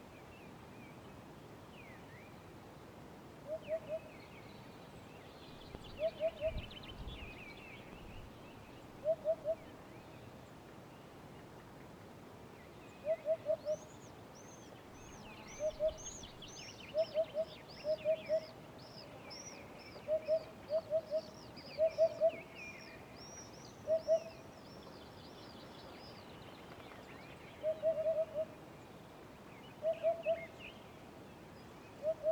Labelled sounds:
Eurasian Hoopoe (Upupa epops)
- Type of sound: song